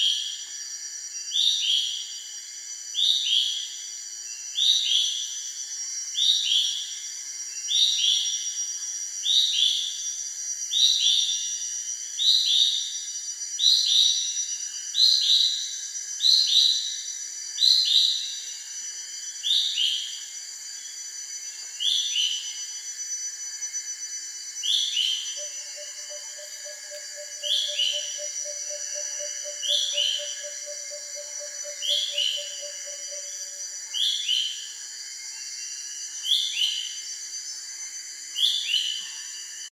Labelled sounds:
Malaysian Hawk-Cuckoo (Hierococcyx fugax)
- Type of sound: song